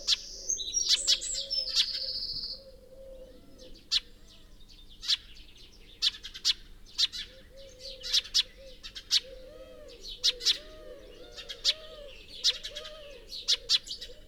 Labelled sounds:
Eurasian Tree Sparrow (Passer montanus)
- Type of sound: call